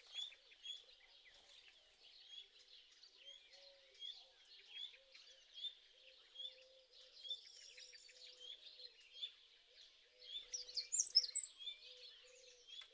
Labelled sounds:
Common Blackbird (Turdus merula)